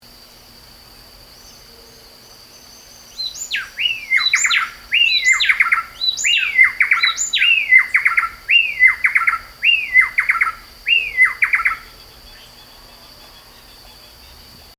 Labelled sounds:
Moustached Wren (Pheugopedius genibarbis)
- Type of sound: song
- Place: Reserva Ecológica de Guapi Açu (REGUA), RJ, Brazil
- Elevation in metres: 30
- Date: 2017-09-18 08:30
- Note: Song from dense shrubs near wetland, about 15ft away. Playback used at some point before recording but this bout of singing was not in direct response to playback (i.e. it happened multiple minutes after)